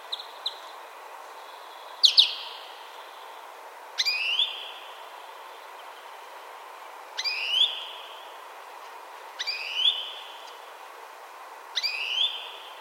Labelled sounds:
European Greenfinch (Chloris chloris)
- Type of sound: call